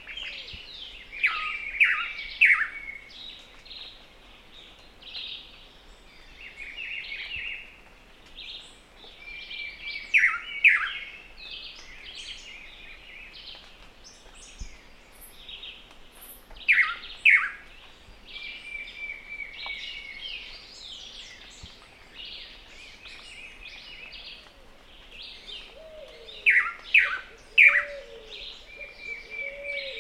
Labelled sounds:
Blue Manakin (Chiroxiphia caudata)